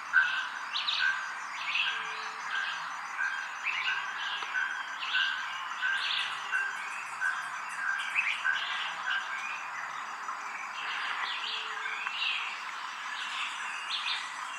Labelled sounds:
Bare-throated Bellbird (Procnias nudicollis)
- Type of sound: song